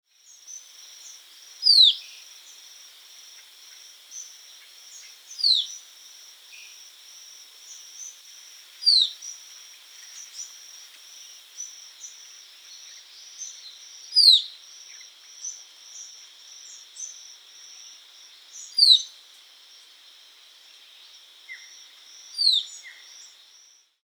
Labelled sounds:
Purple-throated Cuckooshrike (Campephaga quiscalina)
- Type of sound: call
- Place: Kasanka National Park, Zambia
- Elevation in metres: 1200
- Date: 2020-05-09